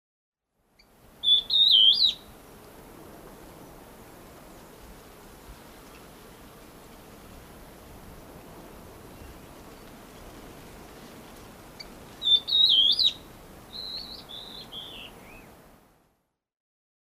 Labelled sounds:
Stripe-backed Antbird (Myrmorchilus strigilatus)
- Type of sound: song
- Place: Caetité, Bahia., Brazil
- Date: 2008-08-22 12:10